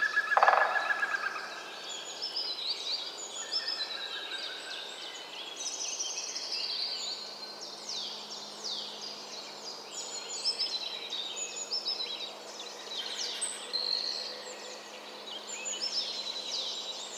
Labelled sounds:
Great Spotted Woodpecker (Dendrocopos major)
- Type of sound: drumming